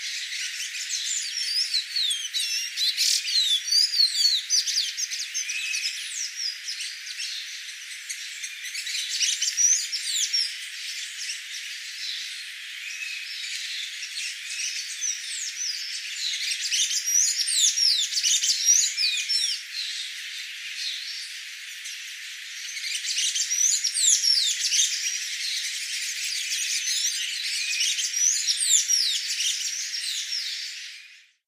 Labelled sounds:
Azure-shouldered Tanager (Thraupis cyanoptera)
- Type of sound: song
- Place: Waldenor (West REGUA), RJ, Brazil
- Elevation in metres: 300
- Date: 2015-08-29 09:30